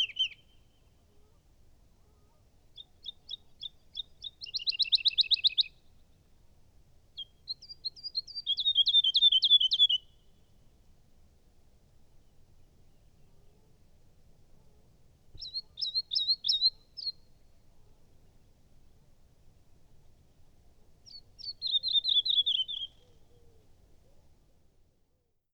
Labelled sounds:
Woodlark (Lullula arborea)
- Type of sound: song